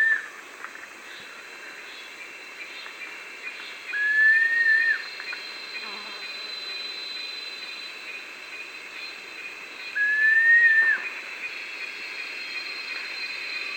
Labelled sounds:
Rufous-tailed Flatbill (Ramphotrigon ruficauda)
- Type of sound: song